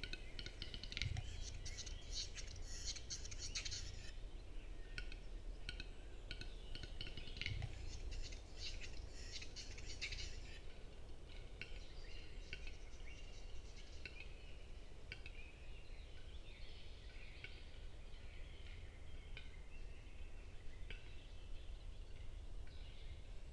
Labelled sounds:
Western Capercaillie (Tetrao urogallus)
- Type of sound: song